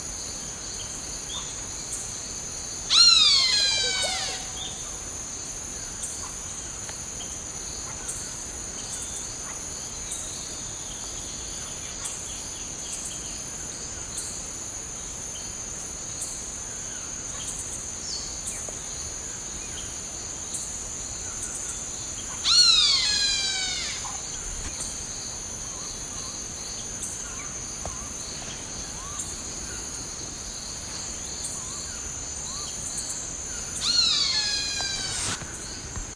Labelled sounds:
Slender-billed Kite (Helicolestes hamatus)
- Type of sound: song
- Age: adult
- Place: NW of Yaviza, Darién Province, Panama
- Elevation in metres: 20
- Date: 2020-10-17 14:56